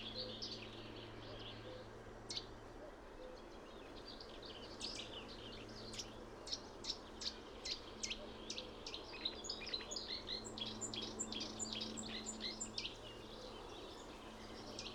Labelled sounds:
Marsh Warbler (Acrocephalus palustris)
- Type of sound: song